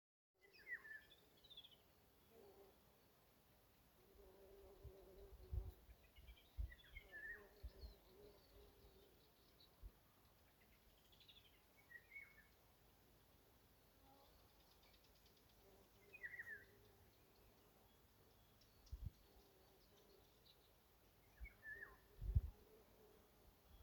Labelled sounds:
Eurasian Golden Oriole (Oriolus oriolus)
- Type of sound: song
- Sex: male
- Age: adult
- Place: Caccuri, Province of Crotone, Calabria, Italy
- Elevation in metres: 550
- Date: 2021-05-16 12:24